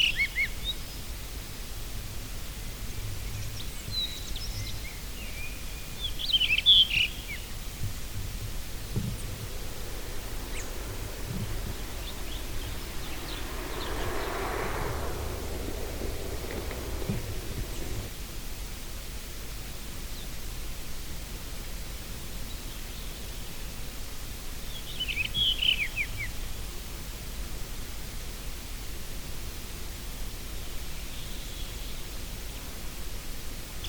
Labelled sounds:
Blue Rock Thrush (Monticola solitarius)
- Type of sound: song